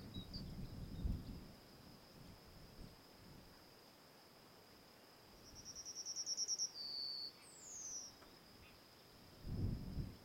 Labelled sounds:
Yellowhammer (Emberiza citrinella)
- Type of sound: song